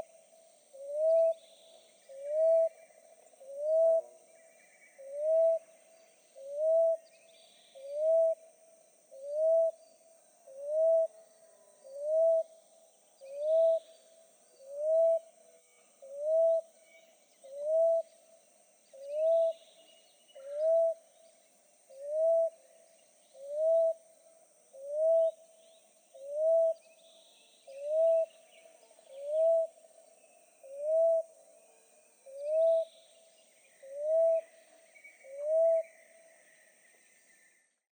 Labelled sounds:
Common Ground Dove (Columbina passerina)
- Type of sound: song